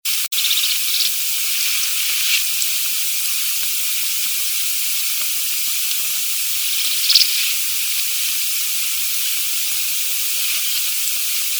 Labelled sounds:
Cordilleran Canastero (Asthenes modesta)
- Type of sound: song
- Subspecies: modesta
- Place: Abra Lizoyte, Salta, Argentina
- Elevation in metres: 4500
- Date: 2007-11-05